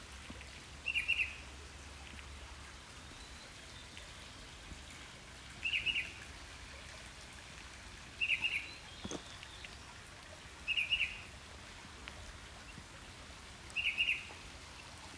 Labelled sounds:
Sooty-headed Bulbul (Pycnonotus aurigaster)
- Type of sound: call
- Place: Chongsheng Temple, Dali, Yunnan, China
- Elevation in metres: 2100
- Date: 2023-05-16 10:00